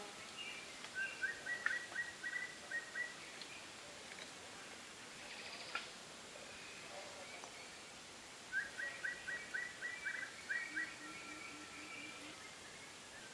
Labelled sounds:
Wing-barred Piprites (Piprites chloris)
- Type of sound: song
- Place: Sinop, Fazenda Solemar, Mato Grosso, Brazil
- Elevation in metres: 380
- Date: 2023-02-21 9:39
- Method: in the hand